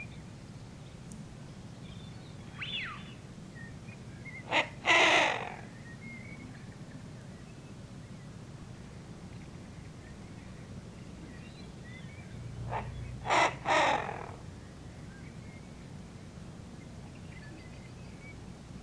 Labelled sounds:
Eurasian Wigeon (Mareca penelope)
- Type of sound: nocturnal flight call
- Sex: female, male
- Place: Ballyvoge, Cork, County Cork, Ireland
- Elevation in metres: 50
- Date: 2022-03-09 02:30